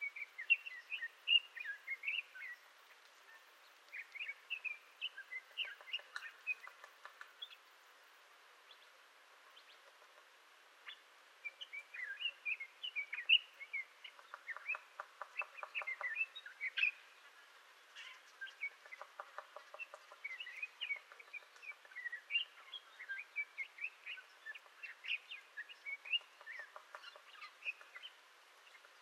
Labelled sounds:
Scott's Oriole (Icterus parisorum)
- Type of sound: subsong